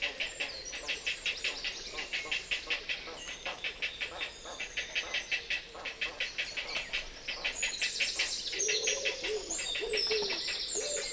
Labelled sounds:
Grey Heron (Ardea cinerea)